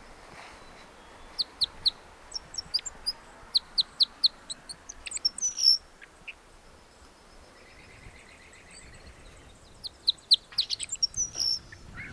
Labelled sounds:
Red Crossbill (Loxia curvirostra)